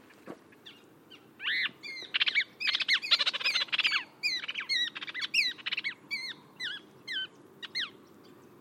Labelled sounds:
Suiriri Flycatcher (Suiriri suiriri)
- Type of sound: song
- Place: São Domingos, Goiás, Brazil
- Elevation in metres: 850
- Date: 2017-03-27 07:30